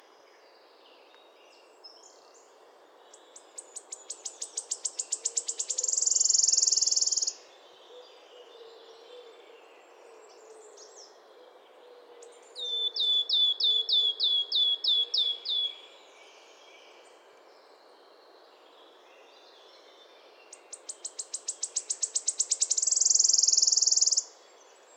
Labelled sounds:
Wood Warbler (Phylloscopus sibilatrix)
- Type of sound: song
- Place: Ireland (near Monaghan), Monaghan, County Monaghan, Ireland
- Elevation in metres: 100
- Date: 2021-05-22 9:00